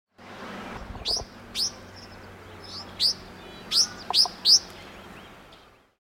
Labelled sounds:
Baglafecht Weaver (Ploceus baglafecht)
- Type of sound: call
- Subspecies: reichenowi
- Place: Saimo Hills View Resort, Tugen Hills, Kenya
- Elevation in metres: 1950
- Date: 2014-11-08 08:00